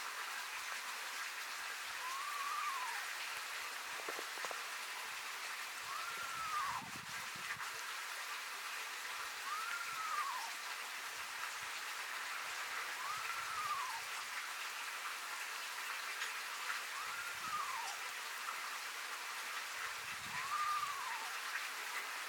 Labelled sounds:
Eastern Screech Owl (Megascops asio)
- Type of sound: song